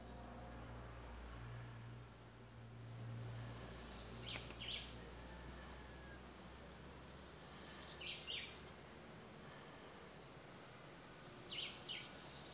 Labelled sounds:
Black-whiskered Vireo (Vireo altiloquus)
- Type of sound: song
- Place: Windwardside, Saba, Netherlands
- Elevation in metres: 420
- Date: 2013-02-22 07:30
- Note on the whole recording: Same as XC215553 Volume on recorder adjusted. Good cut except WIND at 042 and 103 to end. Edit- also noticed that I inadvertently increased volume within Audacity when editing this file. While certainly not brand new to ear birding, I am at working with sound files